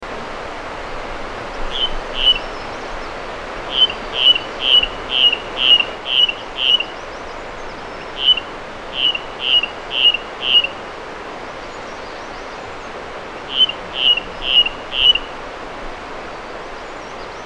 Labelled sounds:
Sichuan Bush Warbler (Locustella chengi)
- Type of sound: song
- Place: location in Changqing nature reserve, Shaanxi, China
- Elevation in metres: 1800
- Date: 2012-06-24 09:00
- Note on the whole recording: in low scrubby habitat near the forest edge, calling from a hidden site within dense vegetation (as this species is apt to do)